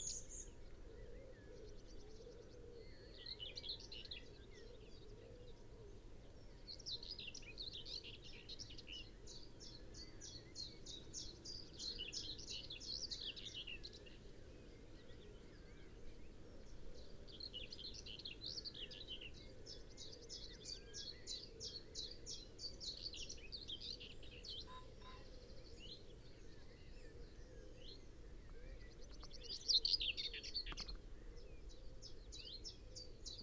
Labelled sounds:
Common Chiffchaff (Phylloscopus collybita)